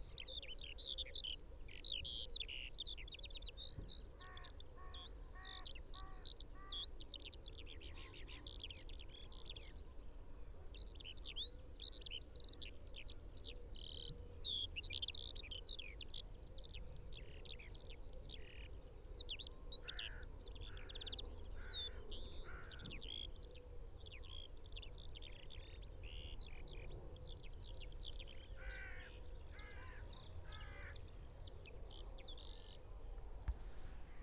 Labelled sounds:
Eurasian Skylark (Alauda arvensis)
- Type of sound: song